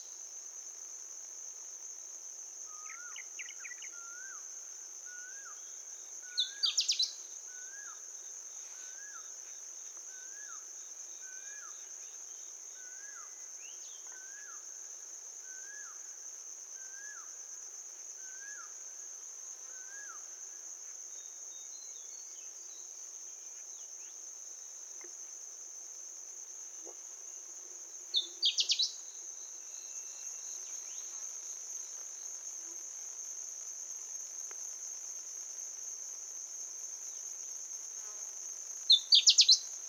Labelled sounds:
Pale-footed Bush Warbler (Urosphena pallidipes)
- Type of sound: song